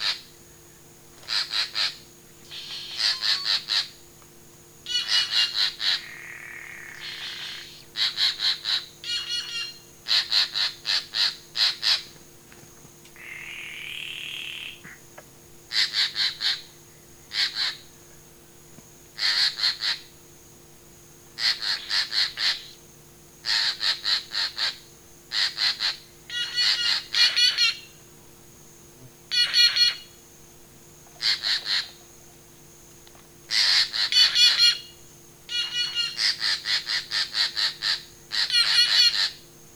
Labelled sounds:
Inca Jay (Cyanocorax yncas)
- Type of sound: call